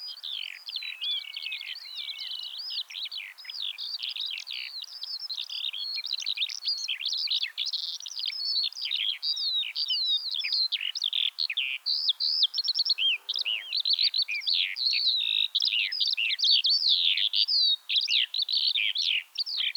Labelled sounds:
Eurasian Skylark (Alauda arvensis)